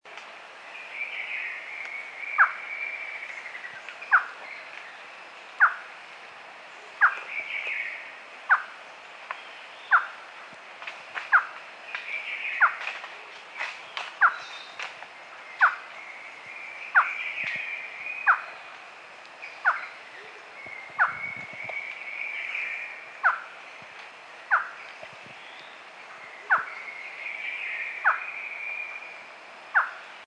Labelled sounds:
White-shouldered Antshrike (Thamnophilus aethiops)
- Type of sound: call
- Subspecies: distans
- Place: Estação Ecológica de Murici, Alagoas, Brazil
- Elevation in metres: 550
- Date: 2004-08-16